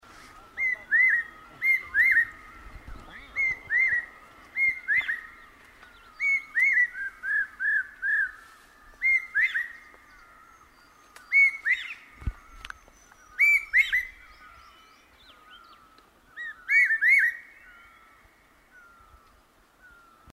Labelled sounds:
Large Hawk-Cuckoo (Hierococcyx sparverioides)
- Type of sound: song
- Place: En route Bomdila, India
- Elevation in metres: 1700
- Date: 2017-04-25 17:30